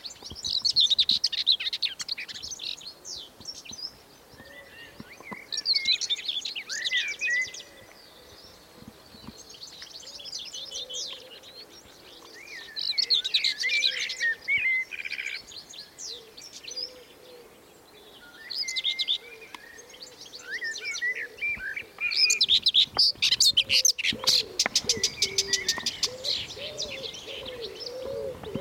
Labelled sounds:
Common Whitethroat (Curruca communis)